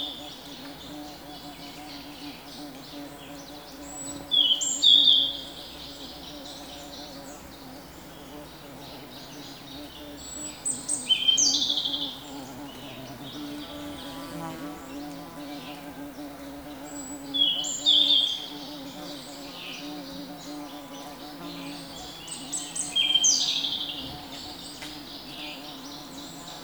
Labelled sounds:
European Robin (Erithacus rubecula)
- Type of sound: song